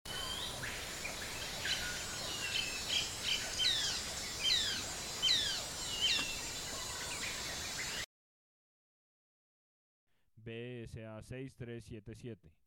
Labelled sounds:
Ochre-bellied Flycatcher (Mionectes oleagineus)
- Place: PNN Chiribiquete, cunaré- Amú, Colombia
- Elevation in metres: 350
- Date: 2001-01-02